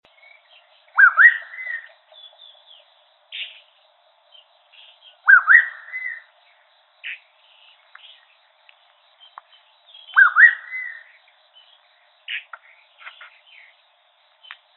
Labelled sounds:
Grey-sided Scimitar Babbler (Erythrogenys swinhoei)
- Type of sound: song
- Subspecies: swinhoei
- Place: Longwu, Hangzhou Shi, Zhejiang Sheng, China
- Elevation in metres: 70
- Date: 2013-06-24 08:00